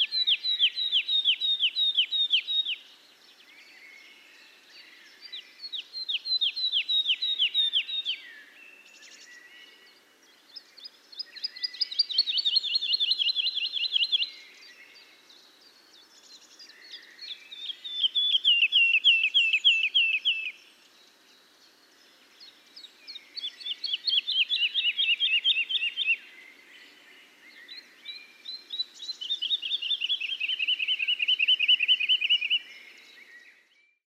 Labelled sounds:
Woodlark (Lullula arborea)
- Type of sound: song